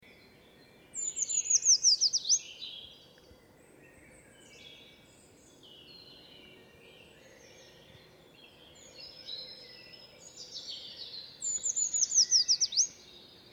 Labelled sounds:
Eurasian Treecreeper (Certhia familiaris)
- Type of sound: song
- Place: Queen's Wood, Greater London, England, United Kingdom
- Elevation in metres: 80
- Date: 2013-04-01 05:30